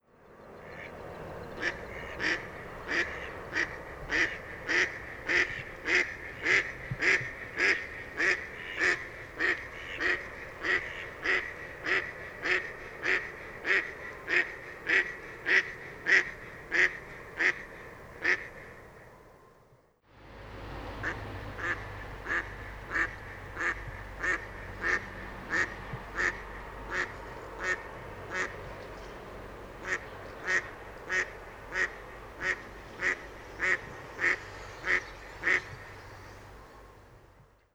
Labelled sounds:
Mallard (Anas platyrhynchos)
- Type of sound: call
- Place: Moulismes, Vienne, Nouvelle-Aquitaine, France
- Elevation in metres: 150
- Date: 2021-03-01 22:05